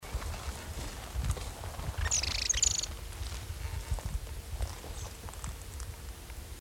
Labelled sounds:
Black Flowerpiercer (Diglossa humeralis)
- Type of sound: song
- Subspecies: nocticolor
- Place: Cesar/Magdalena: 6.6 km NNW Nabusimake, Sierra Nevada de Santa Marta (10.617, -73.617), Colombia
- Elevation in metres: 3100
- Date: 2007-02-19 13:45
- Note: Riparian scrub above treeline. Krabbe (2008) cut 1. Tape reference: B 441